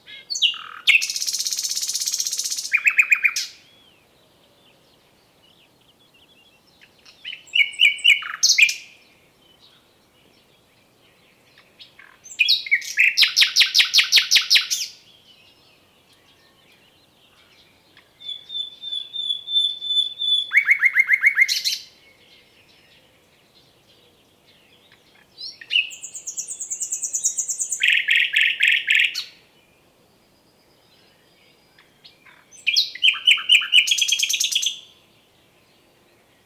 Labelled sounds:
Common Nightingale (Luscinia megarhynchos)
- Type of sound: song